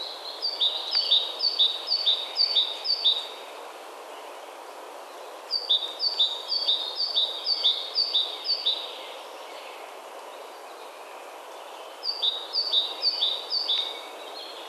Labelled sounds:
Great Tit (Parus major)
- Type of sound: song